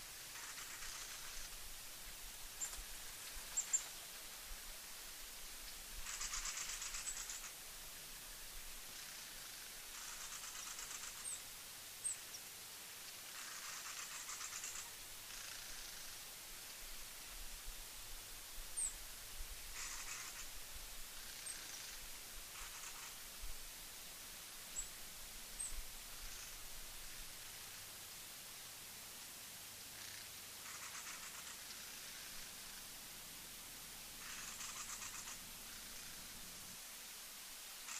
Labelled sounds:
Mistle Thrush (Turdus viscivorus)